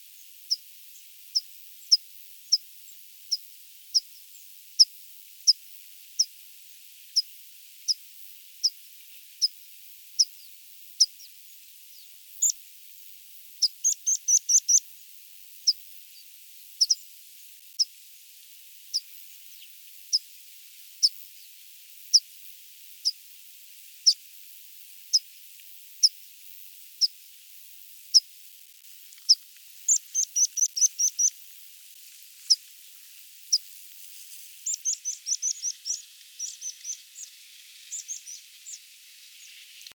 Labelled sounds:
Meadow Pipit (Anthus pratensis)
- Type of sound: call